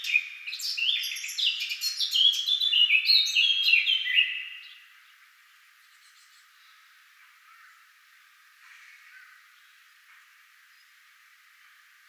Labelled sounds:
Eurasian Blackcap (Sylvia atricapilla)
- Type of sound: song